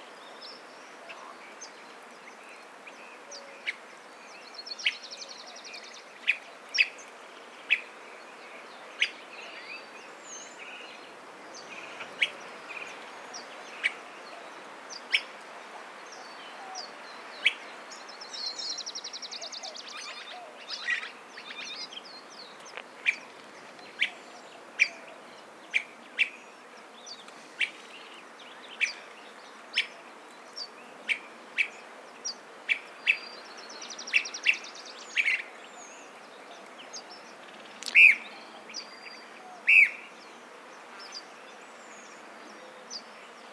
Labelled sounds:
Brown-crested Flycatcher (Myiarchus tyrannulus)
- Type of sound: call